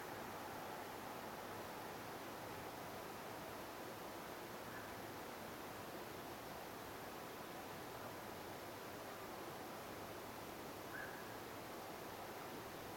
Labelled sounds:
Black-crowned Night Heron (Nycticorax nycticorax)
- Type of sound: nocturnal flight call
- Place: Valencia city, Comunidad Valenciana, Spain
- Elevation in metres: 10
- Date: 2020-03-21 04:01